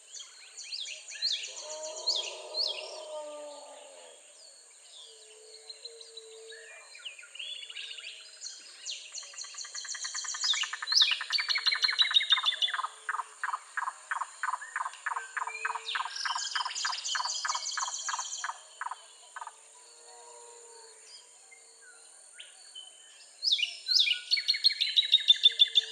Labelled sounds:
Northern Cardinal (Cardinalis cardinalis)
- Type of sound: song